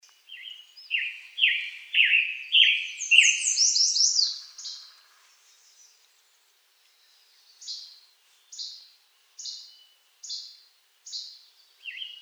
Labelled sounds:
Western Tanager (Piranga ludoviciana)
- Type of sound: song
- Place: Beatton Provincial Park, British Columbia, Canada
- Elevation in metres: 700
- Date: 2014-06-18 04:19
- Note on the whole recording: Individual No 1, singing before sunrise